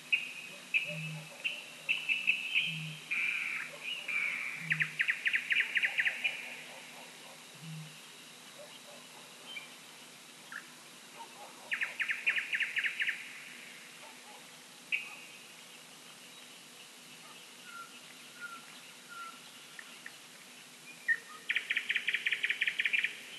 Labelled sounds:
Water Rail (Rallus aquaticus)
- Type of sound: song